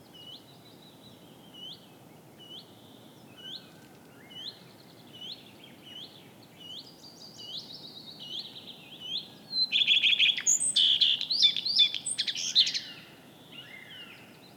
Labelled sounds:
Common Redstart (Phoenicurus phoenicurus)
- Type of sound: song